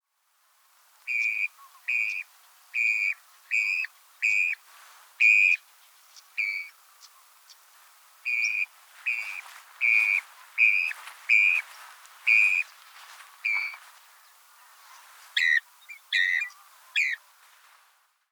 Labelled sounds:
Eurasian Dotterel (Charadrius morinellus)
- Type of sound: flight call
- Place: Lange Dam, De Slufter, Texel, North Holland, Netherlands
- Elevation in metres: 0
- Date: 2022-08-25 08:00